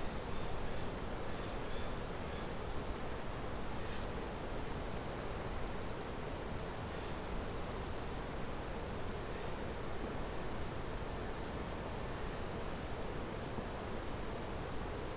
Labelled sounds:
European Robin (Erithacus rubecula)
- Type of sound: call